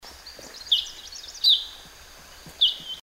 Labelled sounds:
Malagasy Green Sunbird (Cinnyris notatus)
- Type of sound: call
- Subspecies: notatus
- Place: Andasibe, Perinet, Toamasina, Madagascar
- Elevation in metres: 950
- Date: 2013-11-04 09:30